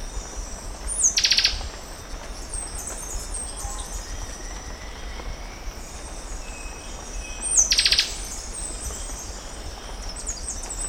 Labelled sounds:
Bay Wren (Cantorchilus nigricapillus)
- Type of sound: call